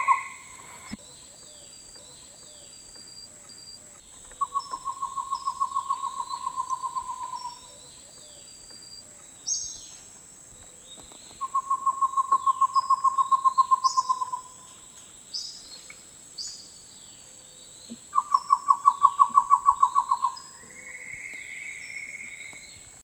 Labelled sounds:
Cocha Antshrike (Thamnophilus praecox)
- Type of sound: song